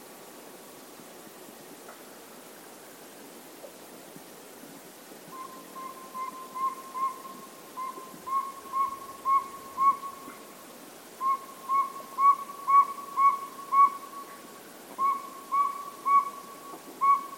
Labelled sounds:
Northern Saw-whet Owl (Aegolius acadicus)